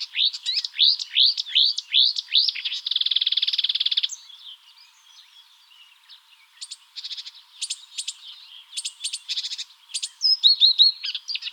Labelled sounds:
Marsh Warbler (Acrocephalus palustris)
- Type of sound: song